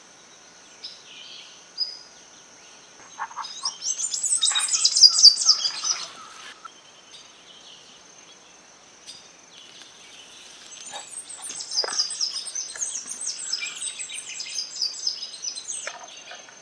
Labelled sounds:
Palm Tanager (Thraupis palmarum)
- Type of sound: song
- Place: Presidente Figueiredo, Amazonas, Brazil
- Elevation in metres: 70
- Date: 2019-08-02 7:25